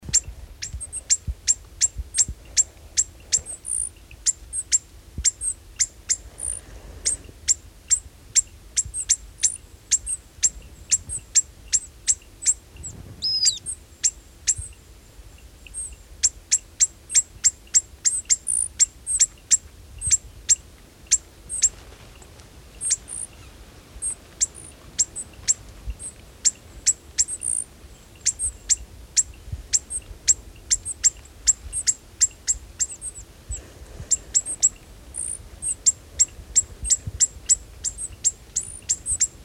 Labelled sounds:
Golden-crowned Tanager (Iridosornis rufivertex)
- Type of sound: call
- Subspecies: rufivertex
- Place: Zamora-Chinchipe: Reserva Tapichalaca páramo, Ecuador
- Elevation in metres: 3200
- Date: 2004-01-30 13:50
- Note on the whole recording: Pair. Shrubbery above treeline